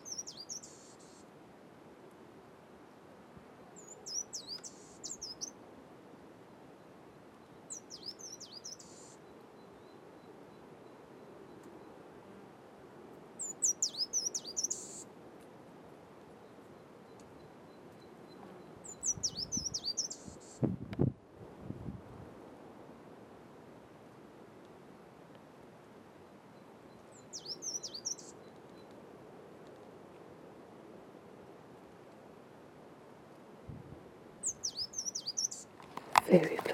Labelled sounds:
Fairy Flycatcher (Stenostira scita)
- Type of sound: song